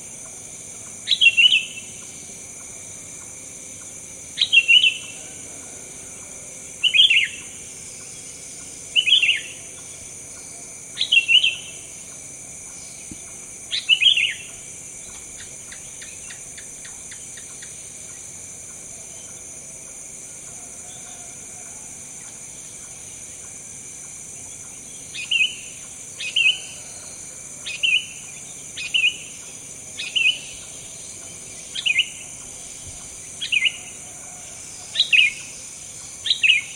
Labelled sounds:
Sooty-headed Bulbul (Pycnonotus aurigaster)
- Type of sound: song